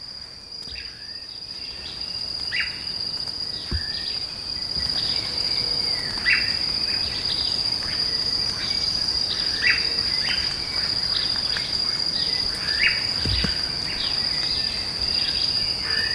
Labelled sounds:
Blue Manakin (Chiroxiphia caudata)
- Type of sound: song
- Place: PP Urugua-i, Misiones, Argentina
- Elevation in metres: 320
- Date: 2018-12-01 07:30